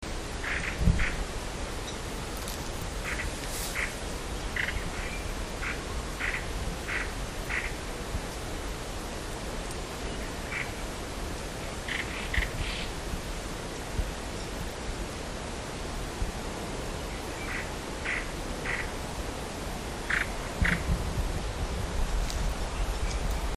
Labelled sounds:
Terrestrial Brownbul (Phyllastrephus terrestris)
- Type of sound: call
- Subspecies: suahelicus
- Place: Diani, coastal province, Kenya
- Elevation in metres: 20
- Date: 2011-02-03 09:30
- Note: Contact calls of a small group foraging in the understory